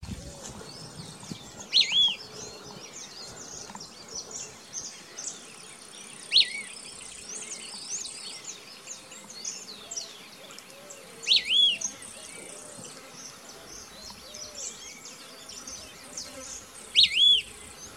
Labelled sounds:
Small-billed Elaenia (Elaenia parvirostris)
- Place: Rincón de los Ciervos, Departamento de Artigas, Uruguay
- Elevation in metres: 60
- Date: 2021-10-30 07:00
- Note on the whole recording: Por caracteristicas podrìa tratarse de Elaenia parvirostris, pero deja dudas su inusual vocalizaciòn, al menos a lo que se acostumbra a escuchar de E.parvirostris en la zona